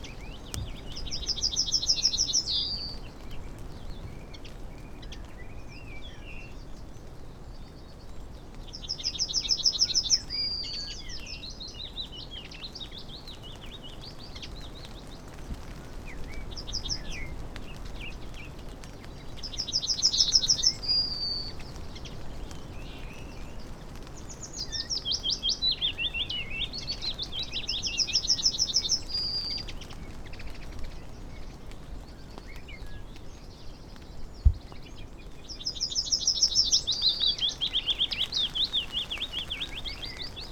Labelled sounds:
Yellowhammer (Emberiza citrinella)
- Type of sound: song